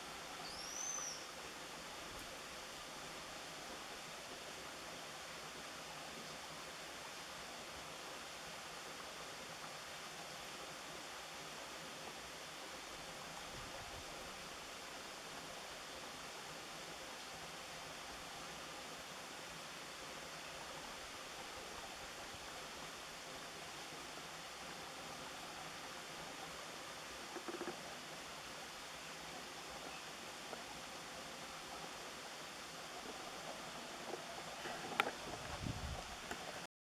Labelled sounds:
Slaty-backed Chat-Tyrant (Ochthoeca cinnamomeiventris)
- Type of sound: call